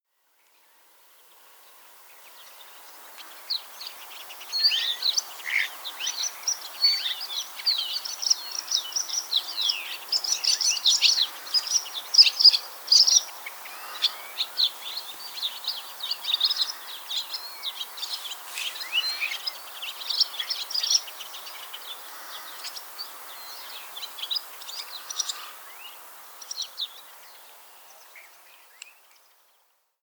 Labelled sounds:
Barn Swallow (Hirundo rustica)
- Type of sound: song
- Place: El Condado (near Almonte), Huelva, Andalucía, Spain
- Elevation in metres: 40
- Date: 2018-08-07 08:53